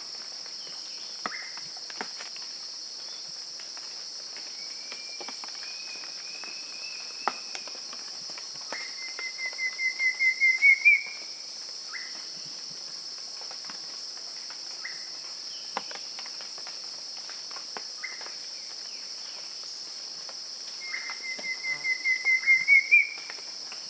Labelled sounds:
Speckle-breasted Antpitta (Cryptopezus nattereri)
- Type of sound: song